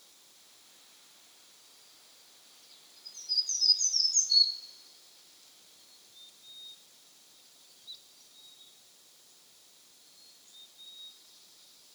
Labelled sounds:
Hermit Warbler (Setophaga occidentalis)
- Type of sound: song